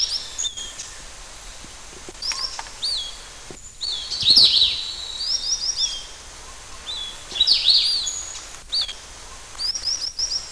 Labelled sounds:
White-lored Tyrannulet (Ornithion inerme)
- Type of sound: song
- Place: Rio Grande area, Bolivar 100 -, Venezuela
- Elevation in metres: 400
- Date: 1994-07-01 07:30